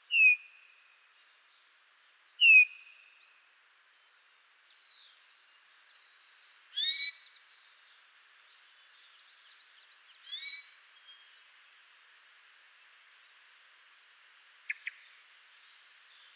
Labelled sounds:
Hermit Thrush (Catharus guttatus)
- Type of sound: call